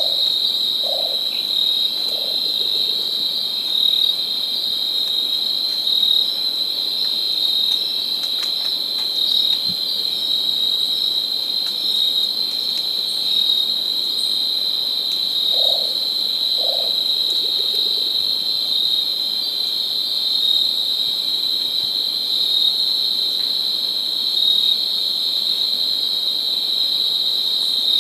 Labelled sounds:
Band-bellied Owl (Pulsatrix melanota)